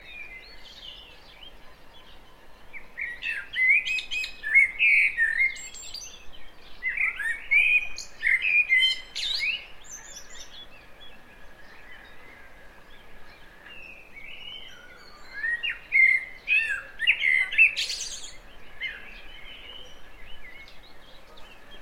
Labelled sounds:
Common Blackbird (Turdus merula)
- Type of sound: song
- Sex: male
- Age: adult
- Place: Grand Poitiers, Vienne, Nouvelle-Aquitaine, France
- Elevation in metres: 110
- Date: 2020-03-28 17:00